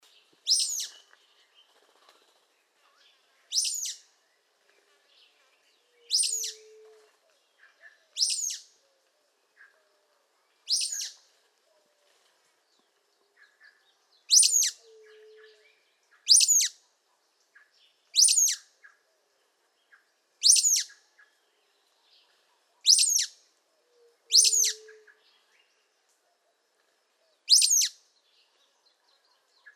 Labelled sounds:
Sulphur-bellied Flycatcher (Myiodynastes luteiventris)
- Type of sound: call
- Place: Arroyo La Aduana, Álamos, Sonora, Mexico
- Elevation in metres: 500
- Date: 2018-07-23 09:45
- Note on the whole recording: different individual from recorded earlier